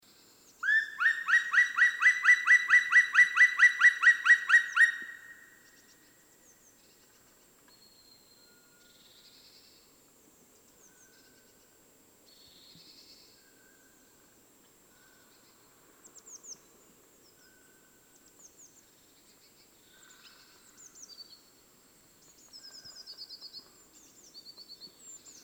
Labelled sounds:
Black Woodpecker (Dryocopus martius)
- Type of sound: drumming
- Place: Vihti, Helsinki, Uusimaa, Finland
- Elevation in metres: 80
- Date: 2009-03-15 07:00